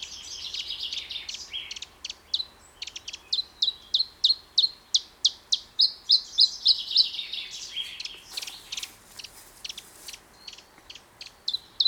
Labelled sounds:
Iberian Chiffchaff (Phylloscopus ibericus)
- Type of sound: song